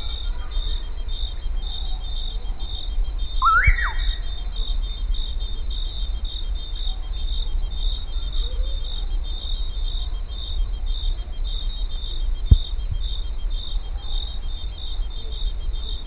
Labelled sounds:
Pauraque (Nyctidromus albicollis)
- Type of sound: song